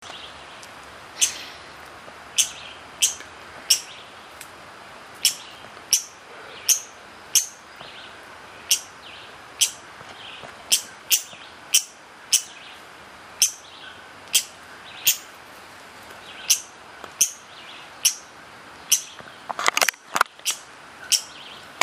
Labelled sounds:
Buff-fronted Foliage-gleaner (Dendroma rufa)
- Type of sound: call
- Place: Cotia, Cotia, São Paulo, Brazil
- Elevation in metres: 800
- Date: 2015-01-26 14:30